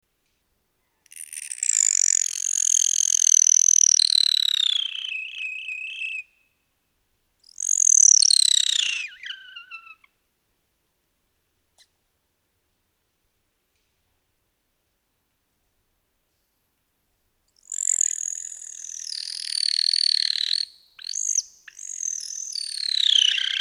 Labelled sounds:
Greater Sooty Owl (Tyto tenebricosa)
- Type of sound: call
- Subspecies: tenebricosa
- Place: Bunyip State Park, Victoria, Australia
- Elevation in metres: 140
- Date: 2016-01-19 23:00
- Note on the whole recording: calls from an adult bird perched high in tall rainforest, in response to playback